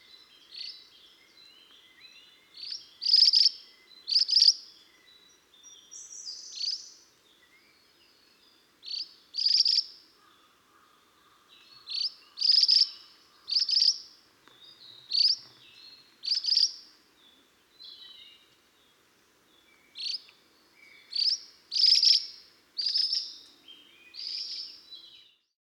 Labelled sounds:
Ashy Minivet (Pericrocotus divaricatus)